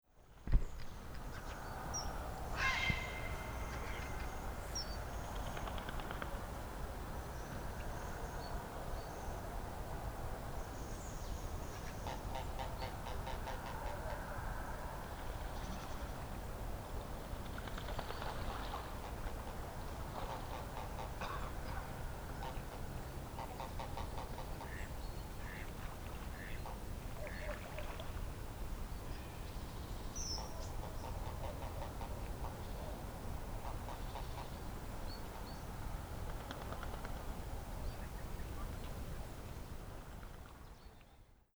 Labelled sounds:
Grey Heron (Ardea cinerea)
- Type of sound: call, flight call
- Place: Naturpark Stromberg-Heuchelberg, Baden-Württemberg, Germany
- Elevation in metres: 240
- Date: 2015-12-26
- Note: Lakeside, morning